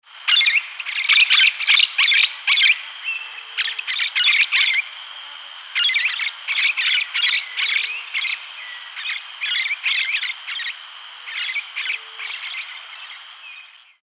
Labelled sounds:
Pileated Parrot (Pionopsitta pileata)
- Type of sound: song
- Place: Reserva Arroyo Blanco-Las Ninas, Amambay, Paraguay
- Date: 2000-10-29